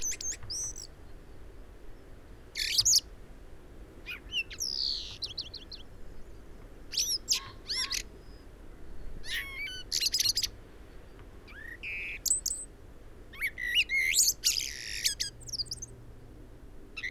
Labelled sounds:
Common Blackbird (Turdus merula)
- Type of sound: song